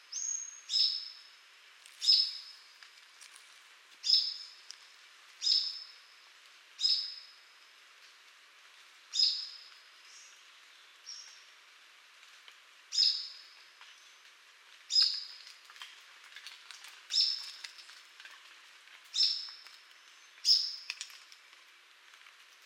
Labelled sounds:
Tawny-throated Leaftosser (Sclerurus mexicanus)
- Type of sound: call